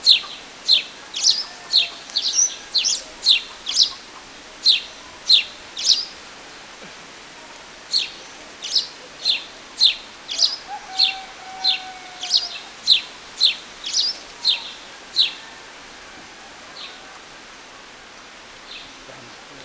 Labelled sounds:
Spanish Sparrow (Passer hispaniolensis)
- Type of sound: begging call, call
- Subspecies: hispaniolensis
- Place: Santiago, Cape Verde
- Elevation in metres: 320
- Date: 2016-04-28 14:00